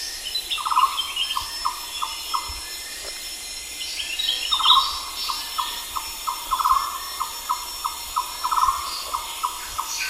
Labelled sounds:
Yellow-crowned Barbet (Psilopogon henricii)
- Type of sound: song